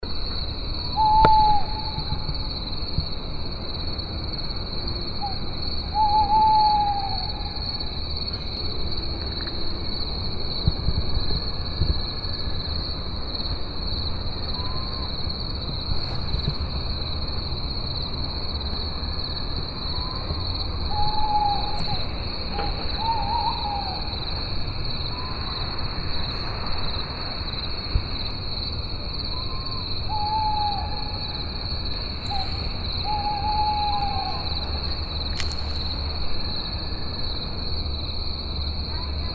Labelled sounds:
Tawny Owl (Strix aluco)
- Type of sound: song
- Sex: male
- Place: Villa Bartolomea, Verona, Veneto, Italy
- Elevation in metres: 10
- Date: 2014-04-23 21:30
- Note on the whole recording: Track cleaned from people voice and amplified. It's one of the few tawny owl of this part of Verona Province, near Adige river. The song heard from a garden of an old house with mature trees